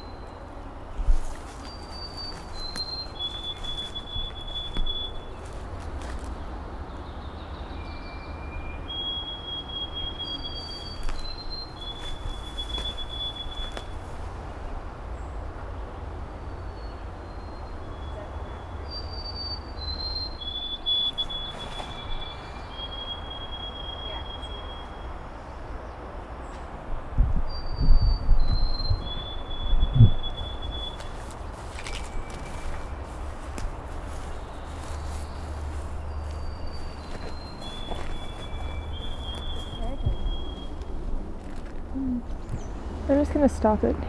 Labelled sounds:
White-throated Sparrow (Zonotrichia albicollis)
- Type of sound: song